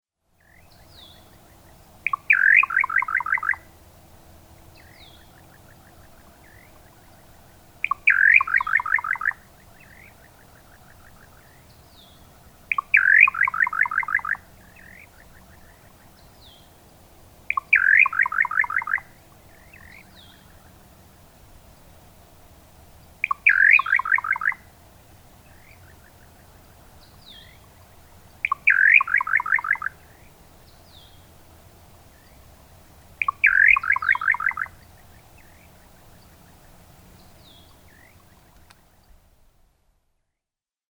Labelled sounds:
Little Nightjar (Setopagis parvula)
- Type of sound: song
- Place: São José dos Campos, São Paulo, Brazil
- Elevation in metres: 550
- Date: 2011-09-01 20:00
- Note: UNIVAP-Universidade do Vale do Paraíba